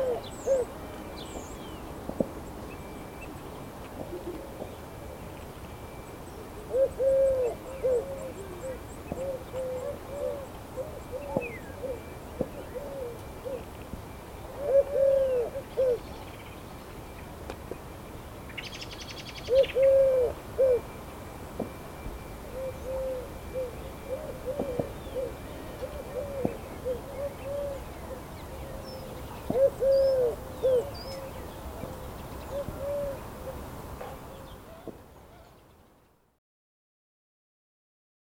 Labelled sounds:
Eurasian Collared Dove (Streptopelia decaocto)